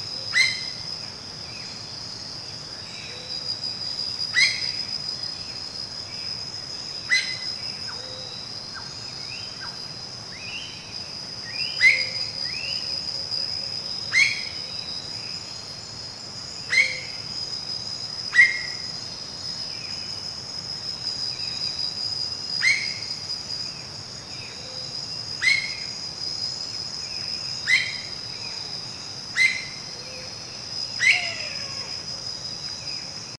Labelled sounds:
Yellow-bibbed Lory (Lorius chlorocercus)
- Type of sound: call